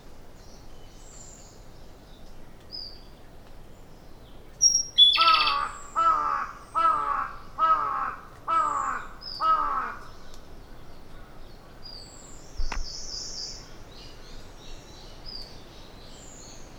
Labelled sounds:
Japanese Robin (Larvivora akahige)
- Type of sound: song